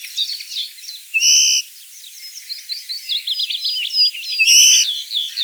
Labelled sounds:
Common Linnet (Linaria cannabina)
- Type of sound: call
- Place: Mousseaux-sur-Seine, Yvelines, Île-de-France, France
- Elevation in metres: 40
- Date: 2017-04-02 09:00